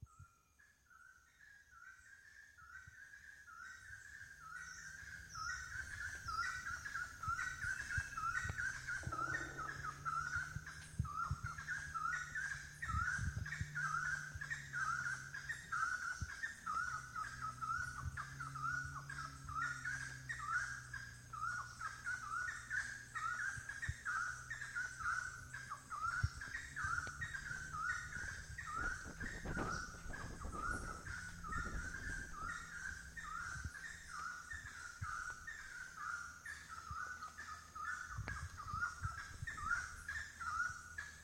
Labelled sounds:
Brown Wood Rail (Aramides wolfi)
- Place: Esmeraldas: Reserva Jatun Sacha de Bilsa, Ecuador
- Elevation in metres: 550
- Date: 2009-10-02 8:30